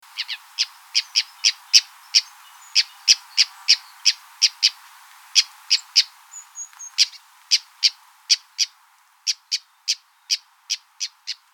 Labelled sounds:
Marmora's Warbler (Curruca sarda)
- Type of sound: alarm call
- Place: Ville-di-Pietrabugno, Haute-Corse, Corsica, France
- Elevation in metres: 400
- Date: 2012-03-24 14:00
- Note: A frenetic alarm call